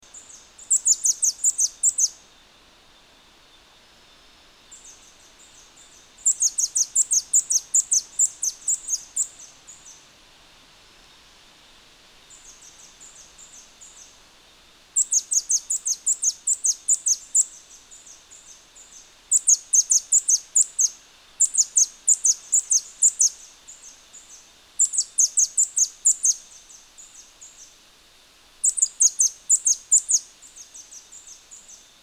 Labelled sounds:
Blue-throated Sapphire (Chlorestes eliciae)
- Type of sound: song
- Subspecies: eliciae
- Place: Las Heliconias Lodge, Volcan Tenorio, Alajuela, Costa Rica
- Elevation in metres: 800
- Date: 2011-02-22 08:00